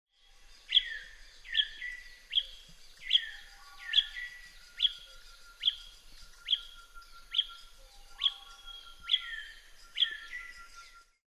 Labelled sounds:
Least Honeyguide (Indicator exilis)